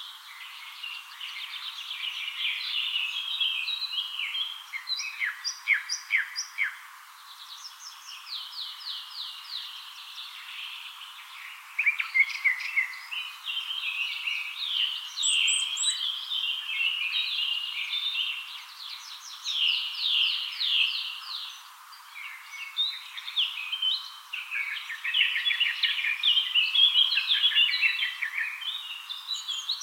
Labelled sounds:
Song Thrush (Turdus philomelos)
- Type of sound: song